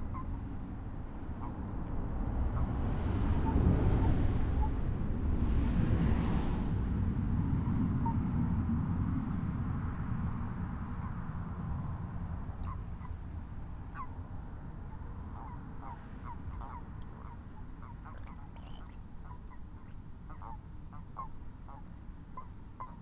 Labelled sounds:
Common Toad (Bufo bufo)
- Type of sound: advertisement call